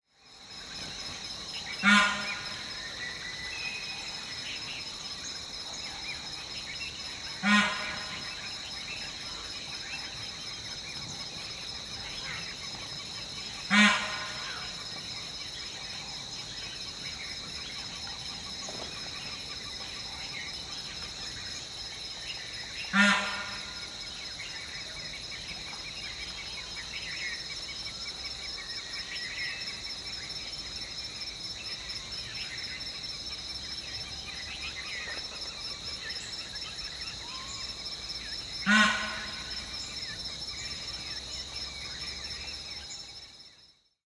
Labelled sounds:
Indian Peafowl (Pavo cristatus)
- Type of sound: alarm call, call
- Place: Bardiya National Park, Bardiya, Lumbini Province, Nepal
- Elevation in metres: 170
- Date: 2023-02-25 16:30